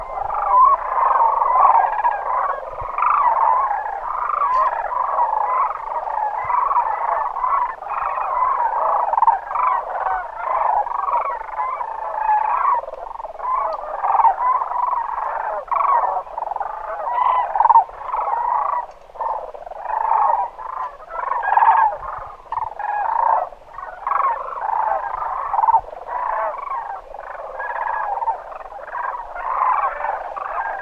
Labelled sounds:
Sandhill Crane (Antigone canadensis)
- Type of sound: call
- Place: Whitewater Draw NWR, AZ, United States
- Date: 2007-02-18 06:30
- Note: ID certainty 100%. (Archiv. tape 500 side A track 307 seq. B)